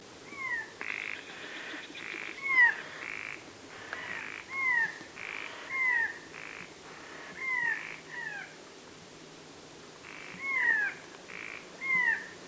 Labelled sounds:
Clark's Nutcracker (Nucifraga columbiana)
- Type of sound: call
- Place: Cloud Burst Summit, San Gabriel Mountains, Los Angeles County, California, United States
- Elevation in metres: 2100
- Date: 2015-01-18 12:30
- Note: Two Clark's nutcrackers recorded in an area with Jeffrey pine, sugar pine, white fir, and incense cedar. The birds were roughly 100 m upslope. Equipment: Olympus LS-10, Telinga 22 inch parabolic dish, and a Sennheiser ME62 microphone. Modifications to the file: cropped